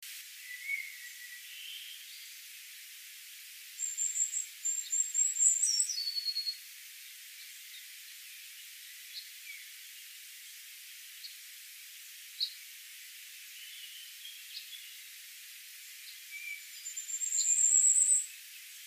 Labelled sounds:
Eurasian Blue Tit (Cyanistes caeruleus)
- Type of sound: call, song
- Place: Augsburg, Hugenotten Weg -7brusta.nihol, Germany
- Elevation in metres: 500
- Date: 2017-05-25 09:30